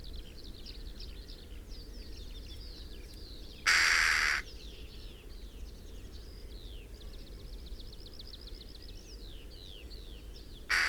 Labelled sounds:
Western Jackdaw (Coloeus monedula)
- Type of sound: call